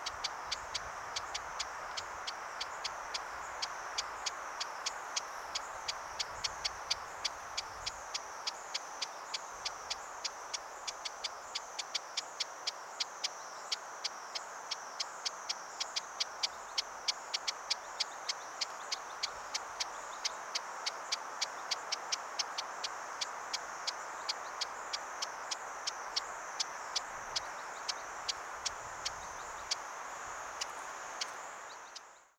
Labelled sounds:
Dalat Bush Warbler (Locustella idonea)
- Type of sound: call